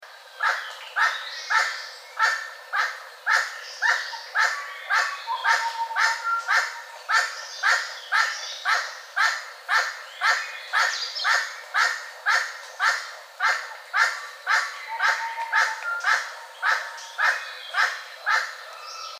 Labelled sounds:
Blue-throated Toucanet (Aulacorhynchus caeruleogularis)
- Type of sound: call
- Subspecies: caeruleogularis
- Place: Puntarenas, Costa Rica
- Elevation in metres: 1400
- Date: 2013-05-30 05:43